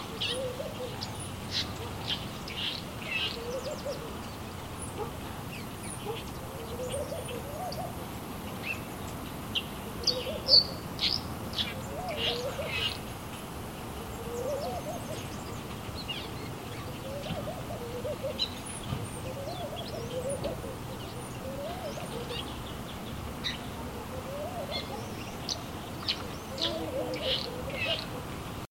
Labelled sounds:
Lesser Striped Swallow (Cecropis abyssinica)
- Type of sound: song
- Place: Grahamstown, Western District, Eastern Cape, South Africa
- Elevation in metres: 600
- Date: 2016-02-19 09:00
- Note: Bird singing from a phone line in the street in a suburban garden